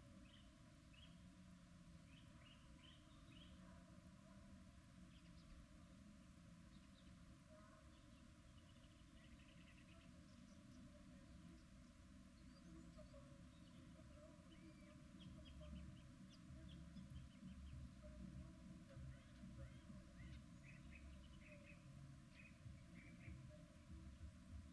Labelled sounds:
Song Thrush (Turdus philomelos)
- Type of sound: song